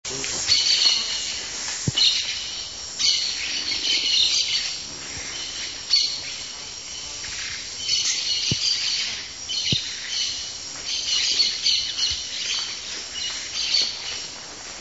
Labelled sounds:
Cobalt-winged Parakeet (Brotogeris cyanoptera)
- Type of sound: call
- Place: La Selva Lodge, Sucumbios/Napo, Ecuador
- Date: 1990-07-26